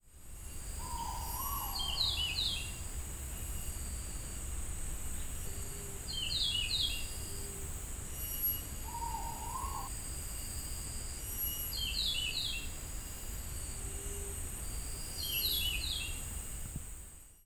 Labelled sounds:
Puff-backed Bulbul (Euptilotus eutilotus)
- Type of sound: song
- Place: Sungai Wain Protection Forest, East Kalimantan, Borneo, Indonesia
- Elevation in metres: 100
- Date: 2015-03-30 14:00